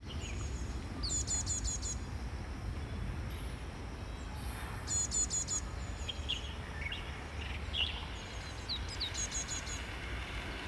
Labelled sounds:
Cinereous Tit (Parus cinereus)
- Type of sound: call
- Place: Datong Village, Meilan District, Haikou, Hainan, China
- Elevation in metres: 10
- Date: 2023-04-28 10:00